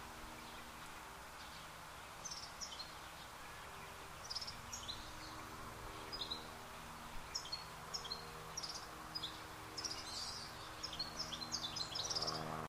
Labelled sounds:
European Serin (Serinus serinus)